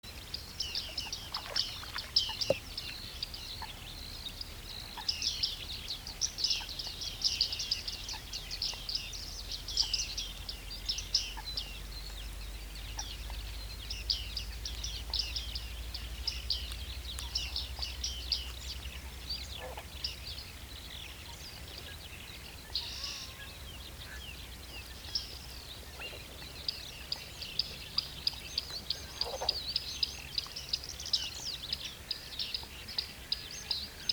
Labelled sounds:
Bearded Reedling (Panurus biarmicus)
- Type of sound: call, song
- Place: Priyutnoye, Priyutnenskiy rayon, Respublika Kalmykiya, Russian Federation
- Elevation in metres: 20
- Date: 2017-04-14 07:30